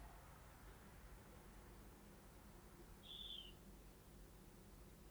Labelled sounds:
Water Rail (Rallus aquaticus)
- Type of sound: nocturnal flight call
- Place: Great Britain (near Ulverston), Cumbria, England, United Kingdom
- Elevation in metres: 20
- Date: 2021-05-09 22:50